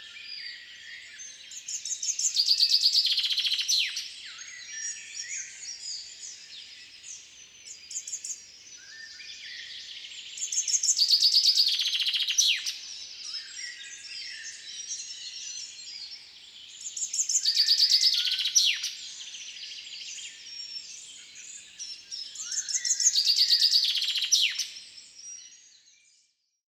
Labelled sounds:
Common Chaffinch (Fringilla coelebs)
- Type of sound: song